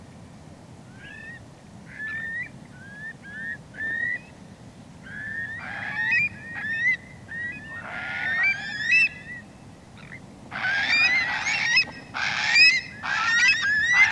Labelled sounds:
Eurasian Curlew (Numenius arquata)
- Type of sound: nocturnal flight call
- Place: Ireland (near Ballyvoge), Cork, County Cork, Ireland
- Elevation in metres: 50
- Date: 2021-08-24 02:00